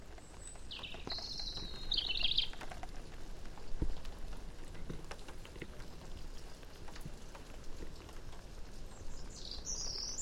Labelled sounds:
European Robin (Erithacus rubecula)
- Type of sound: song
- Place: F44 - LA-CHAPELLE-SUR-ERDRE, center, France
- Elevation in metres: 30
- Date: 2016-01-03 07:30
- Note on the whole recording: wildtronics, under rain condition